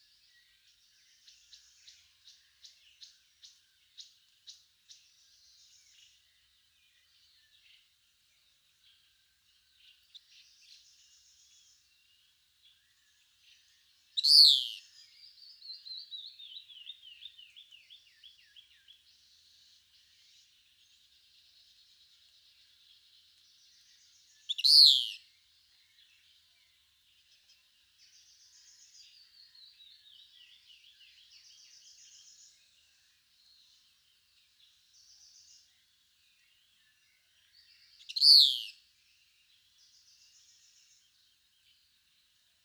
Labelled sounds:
Thick-billed Kingbird (Tyrannus crassirostris)
- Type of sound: call